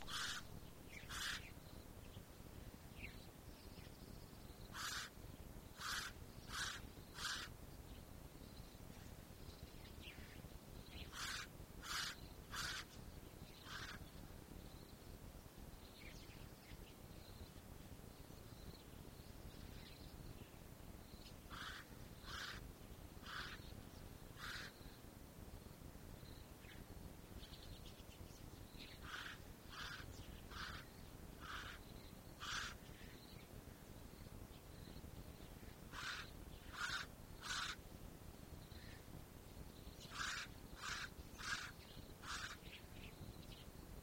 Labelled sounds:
Pied Crow (Corvus albus)
- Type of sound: song
- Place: Lake Chelekleka, Ethiopia
- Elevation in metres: 1900
- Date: 2013-08-05 18:00